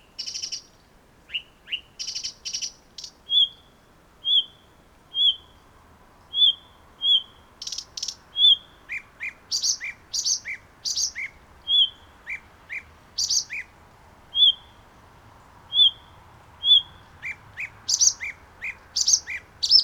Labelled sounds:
Blyth's Reed Warbler (Acrocephalus dumetorum)
- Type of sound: song